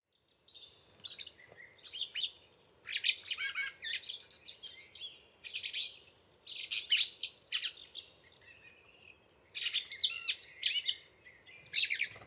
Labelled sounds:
Song Thrush (Turdus philomelos)
- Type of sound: song
- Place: Norum, Robertsfors Ö, Robertsfors Municipality, Västerbottens län, Sweden
- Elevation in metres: 0
- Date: 2022-06-27 07:00